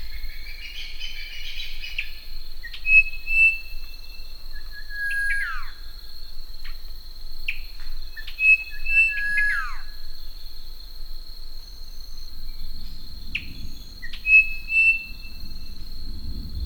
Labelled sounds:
Scaly-breasted Illadopsis (Illadopsis albipectus)
- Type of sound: song
- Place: Ngogo Research Camp, Kibale National Park, Kabarole, Western Region, Uganda
- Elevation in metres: 1400
- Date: 2013-03-05 06:30
- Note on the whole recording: Illadopsis fulvescens is just as loud in the recording at albipectus; both are responding to playback